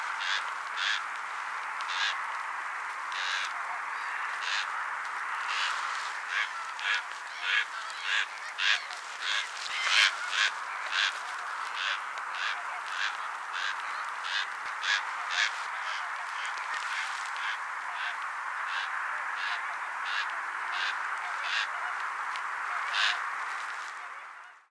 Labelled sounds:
Slender-billed Gull (Chroicocephalus genei)
- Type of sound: flight call
- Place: Arrondissement de Montpellier (near Frontignan), Hérault, Occitanie, France
- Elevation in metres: 0
- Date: 2022-02-14 17:00